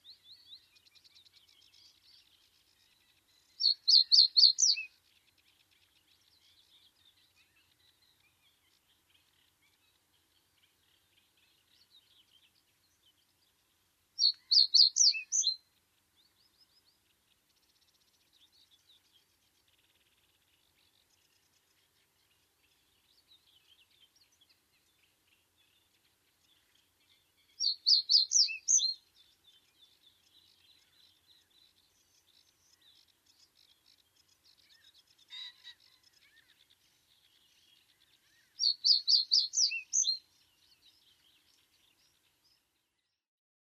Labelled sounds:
Common Reed Bunting (Emberiza schoeniclus)
- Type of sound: song